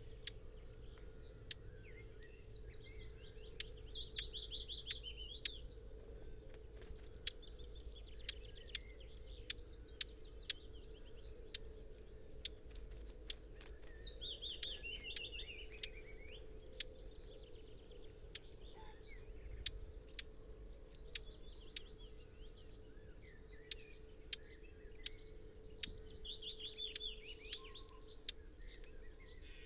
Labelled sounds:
Lesser Whitethroat (Curruca curruca)
- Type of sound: call